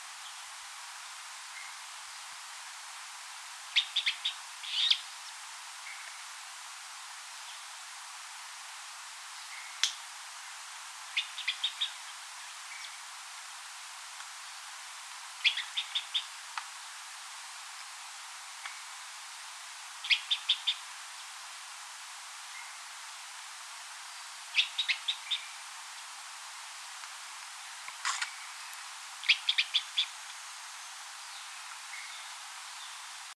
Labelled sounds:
Fuscous Flycatcher (Cnemotriccus fuscatus)
- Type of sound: chamado